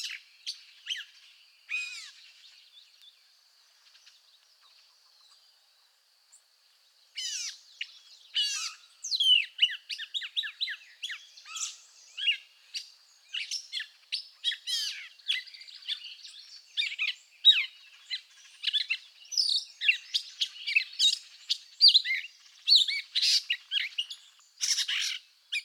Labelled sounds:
Grey Catbird (Dumetella carolinensis)